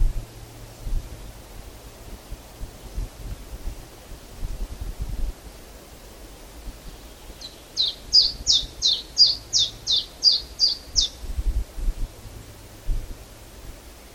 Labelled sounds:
Common Chiffchaff (Phylloscopus collybita)
- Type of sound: song